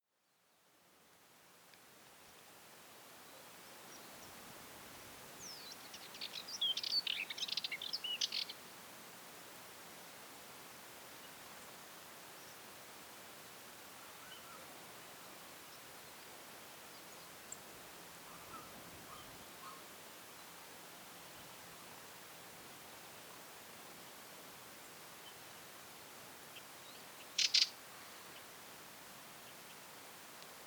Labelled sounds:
Sardinian Warbler (Curruca melanocephala)
- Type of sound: call, song
- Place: Luz de Tavira, Tavira, Faro, Portugal
- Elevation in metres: 0
- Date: 2020-01-23 11:56